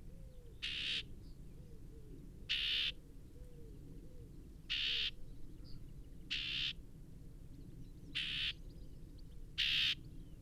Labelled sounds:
Common Whitethroat (Curruca communis)
- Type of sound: call